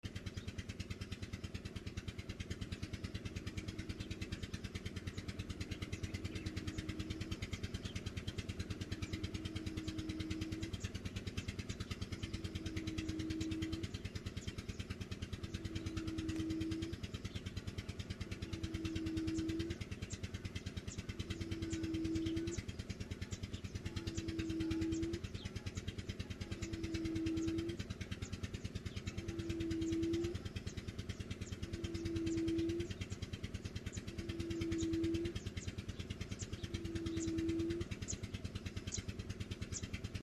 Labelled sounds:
Common Buttonquail (Turnix sylvaticus)
- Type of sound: song
- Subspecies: sylvaticus
- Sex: female
- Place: sidi moussa-oualidia, el jadida, marruecos, Morocco
- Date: 2017-06-21